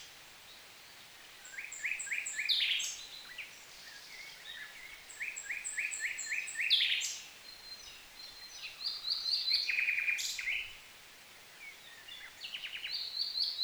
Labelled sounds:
Common Nightingale (Luscinia megarhynchos)
- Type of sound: song